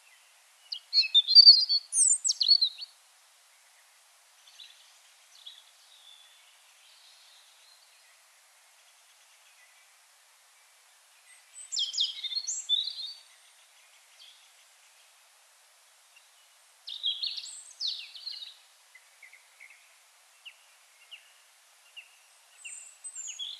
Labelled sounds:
European Robin (Erithacus rubecula)
- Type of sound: song